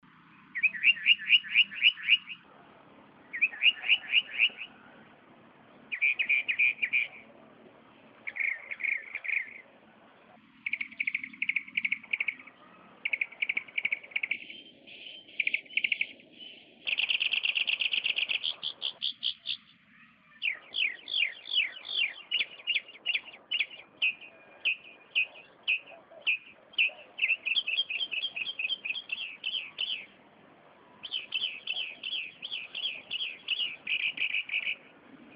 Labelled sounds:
Tropical Mockingbird (Mimus gilvus)
- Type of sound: song
- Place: Aguilares, San Salvador, El Salvador
- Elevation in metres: 380
- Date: 2012-01-21 09:30
- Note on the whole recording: Si trabajada con software: Adobe audition v3.0 el ambiente: pastizal